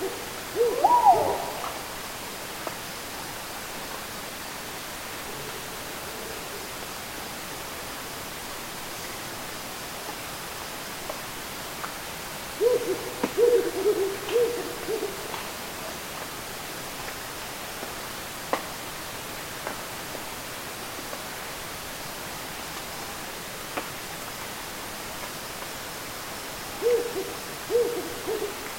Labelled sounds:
African Wood Owl (Strix woodfordii)
- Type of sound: call